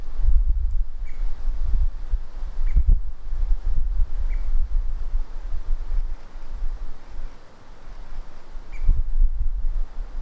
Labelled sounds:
White-backed Woodpecker (Dendrocopos leucotos)
- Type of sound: call
- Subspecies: lilfordi
- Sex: female
- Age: adult
- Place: Saint-Pé-de-Bigorre, Hautes-Pyrénées, Occitanie, France
- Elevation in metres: 360
- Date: 2020-09-27 11:30